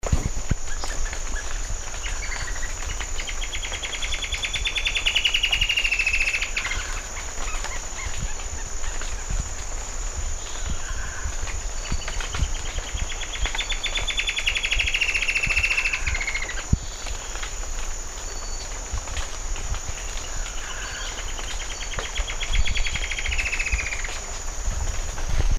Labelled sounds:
Straight-billed Woodcreeper (Dendroplex picus)
- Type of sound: song
- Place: Porto Velho, Rondônia, Brazil
- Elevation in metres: 100
- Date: 2011-10-11 06:30